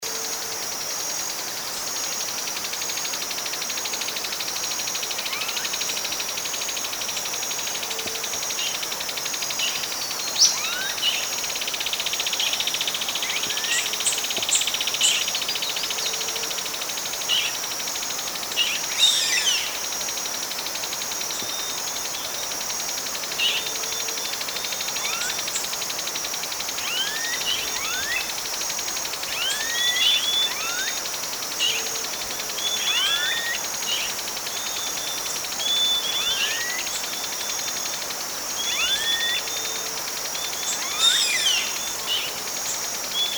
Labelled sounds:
Olivaceous Woodcreeper (Sittasomus griseicapillus)
- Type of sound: rattles
- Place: Iretama, Parana, Brazil
- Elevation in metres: 600
- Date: 2011-05-27